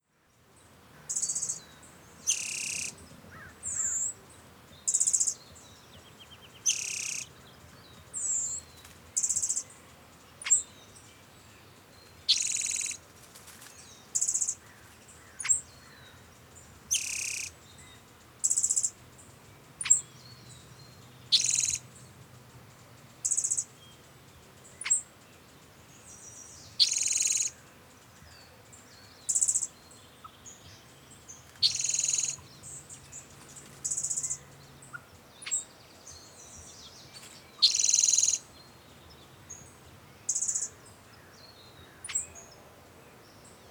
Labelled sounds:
Spotted Towhee (Pipilo maculatus)
- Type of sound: call, song, complex song
- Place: Santa Barbara, California, Botanical Gardens, United States
- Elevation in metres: 220
- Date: 2018-04-23 9:32